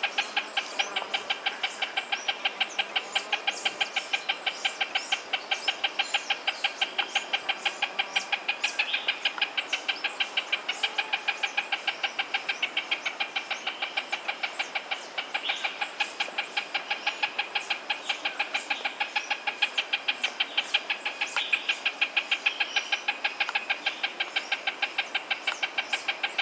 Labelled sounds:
Pinto's Spinetail (Synallaxis infuscata)
- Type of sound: aggressive call